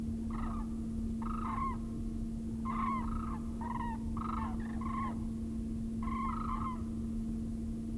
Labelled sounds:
Common Crane (Grus grus)
- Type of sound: nocturnal flight call
- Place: Arrondissement de Carpentras (near Bédoin), Vaucluse, Provence-Alpes-Côte d'Azur, France
- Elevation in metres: 340
- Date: 2022-03-01 23:30